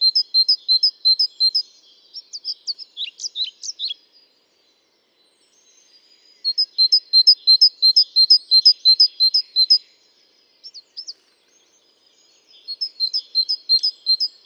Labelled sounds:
Great Tit (Parus major)
- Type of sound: song